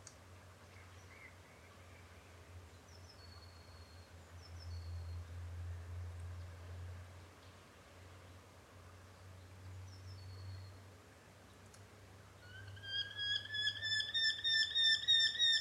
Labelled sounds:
Eurasian Hobby (Falco subbuteo)